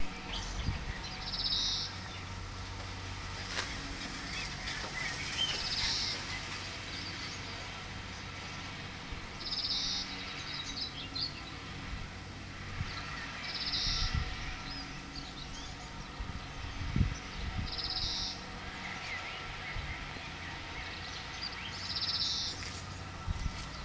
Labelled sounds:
European Greenfinch (Chloris chloris)
- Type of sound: song
- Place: Beegden, Maasgouw, Limburg, Netherlands
- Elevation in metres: 30
- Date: 2014-05-17 13:00